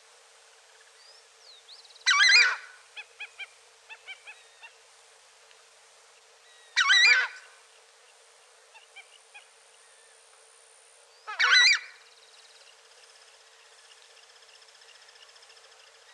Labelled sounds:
Southern Screamer (Chauna torquata)
- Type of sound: call